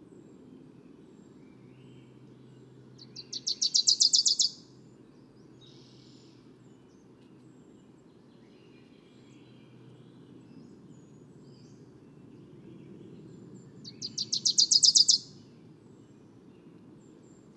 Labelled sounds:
Wilson's Warbler (Cardellina pusilla)
- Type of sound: song